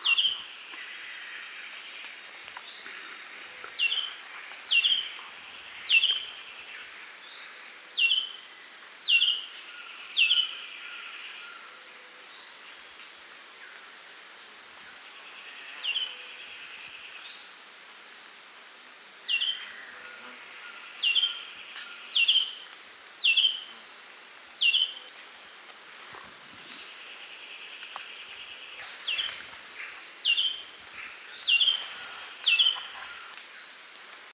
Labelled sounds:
Guianan Tyrannulet (Zimmerius acer)
- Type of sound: dawn song